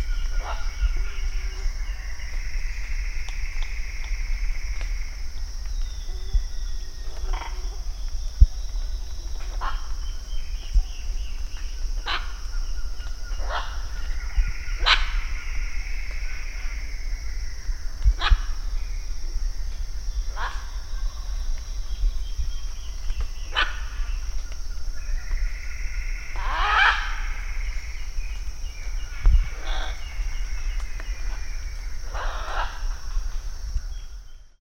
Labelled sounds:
Scarlet Macaw (Ara macao)
- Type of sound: call